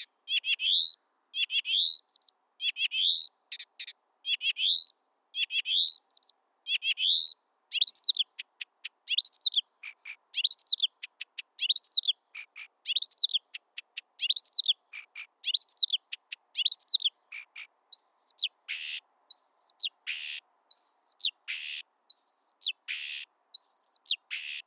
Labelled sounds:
Blyth's Reed Warbler (Acrocephalus dumetorum)
- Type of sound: song